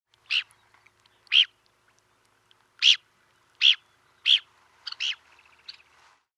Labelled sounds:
Red Phalarope (Phalaropus fulicarius)
- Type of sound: call
- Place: Barrow, North Slope, Alaska, United States
- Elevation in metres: 0
- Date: 2016-06-11 12:00